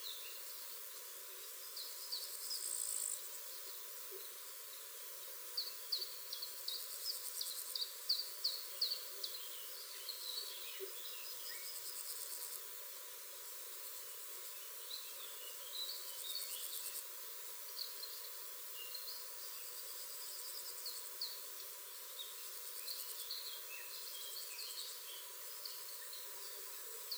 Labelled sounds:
Common Chiffchaff (Phylloscopus collybita)
- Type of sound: song